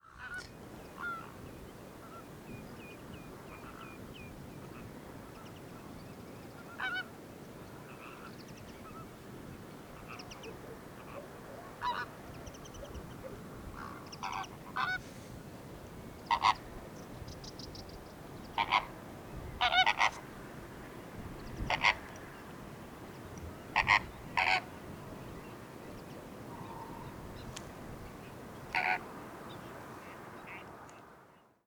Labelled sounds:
Greater Flamingo (Phoenicopterus roseus)
- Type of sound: flight call
- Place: Cabanas de Tavira (near Cabanas), Tavira, Faro, Portugal
- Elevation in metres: 0
- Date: 2020-04-22 19:12